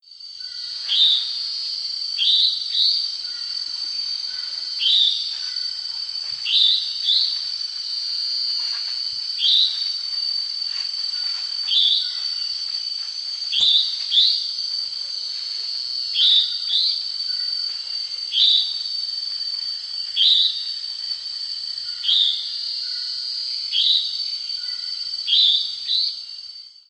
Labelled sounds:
Yellow-bellied Bulbul (Alophoixus phaeocephalus)
- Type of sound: song
- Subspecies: phaeocephalus
- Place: Panti Bird Sanctuary, Johor, Malaysia
- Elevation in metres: 30
- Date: 2019-10-13 09:30